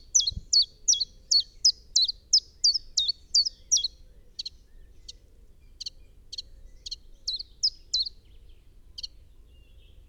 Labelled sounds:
Common Chiffchaff (Phylloscopus collybita)